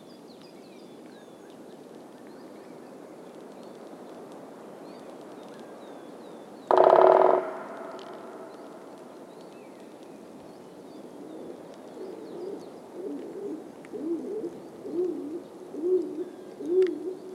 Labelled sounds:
Stock Dove (Columba oenas)